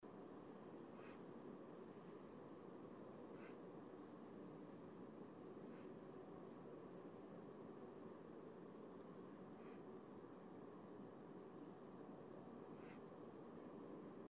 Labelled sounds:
Purple Heron (Ardea purpurea)
- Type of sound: flight call, nocturnal flight call
- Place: Gent, Oost-Vlaanderen, Vlaanderen, Belgium
- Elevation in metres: 10
- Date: 2020-09-21 02:30